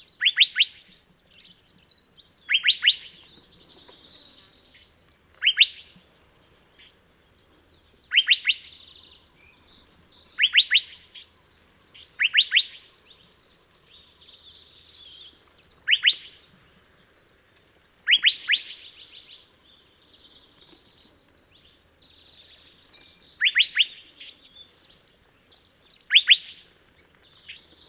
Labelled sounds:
Curve-billed Thrasher (Toxostoma curvirostre)